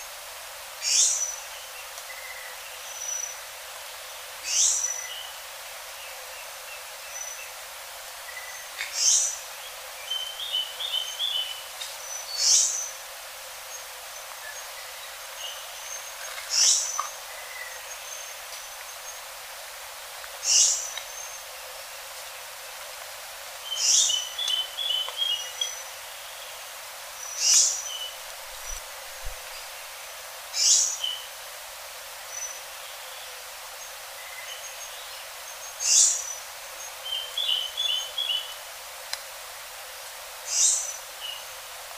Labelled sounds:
Black-cheeked Gnateater (Conopophaga melanops)
- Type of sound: call
- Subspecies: nigrifrons
- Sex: male
- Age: adult
- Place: RPPN Gargaú, Santa Rita-PB, Paraíba, Brazil
- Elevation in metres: 30
- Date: 2022-08-16 06:30